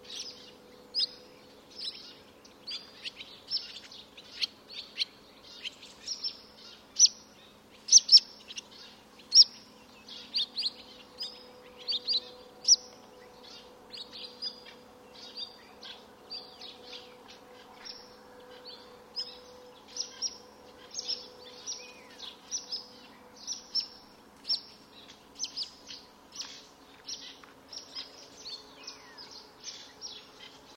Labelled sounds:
Barn Swallow (Hirundo rustica)
- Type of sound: flight call